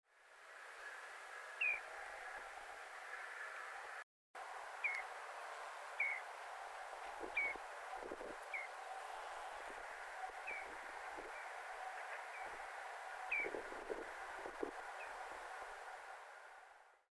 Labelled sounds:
Eurasian Dotterel (Charadrius morinellus)
- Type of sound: flight call
- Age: juvenile
- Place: Gmina Iłowo-Osada (near Narzym), Działdowo County, Warmian-Masurian Voivodeship, Poland
- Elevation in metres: 160
- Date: 2016-09-12 08:30
- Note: During migration. Habitat: farmland